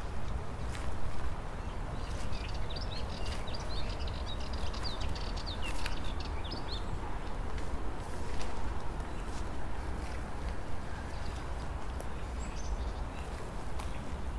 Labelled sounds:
Sardinian Warbler (Curruca melanocephala)